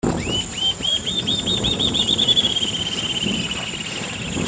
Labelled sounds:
Rufous-tailed Jacamar (Galbula ruficauda)
- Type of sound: song
- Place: Goiânia, Goiás., Brazil
- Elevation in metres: 610
- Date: 2009-06-15 10:15